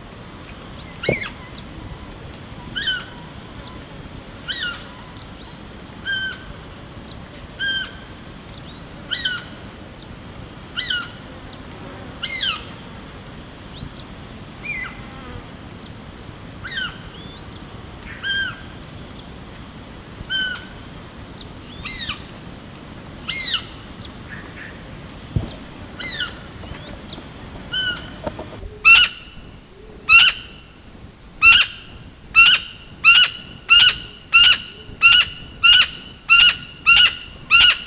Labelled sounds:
Blue-naped Parrot (Tanygnathus lucionensis)
- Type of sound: call